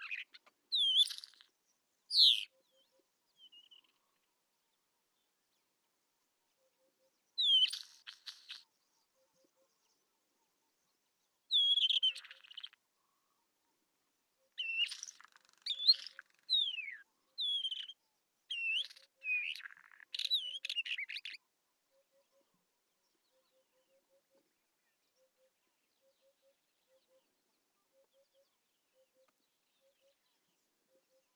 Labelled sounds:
Isabelline Wheatear (Oenanthe isabellina)
- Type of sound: song